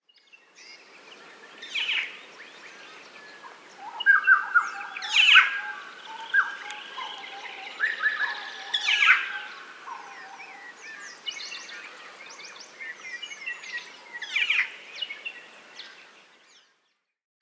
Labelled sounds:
Black-faced Cuckooshrike (Coracina novaehollandiae)
- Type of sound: flight call
- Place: Gluepot, South Australia, Australia
- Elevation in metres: 70
- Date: 2016-08-31 08:00